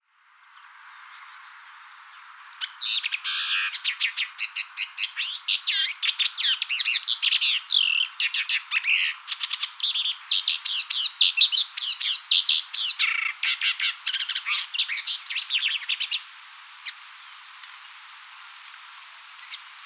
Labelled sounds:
White-banded Mockingbird (Mimus triurus)
- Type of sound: song
- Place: Uspallata, Mendoza, Argentina
- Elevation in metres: 1900
- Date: 2016-12-01 14:00
- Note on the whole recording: The bird was perched on a tree singing relaxed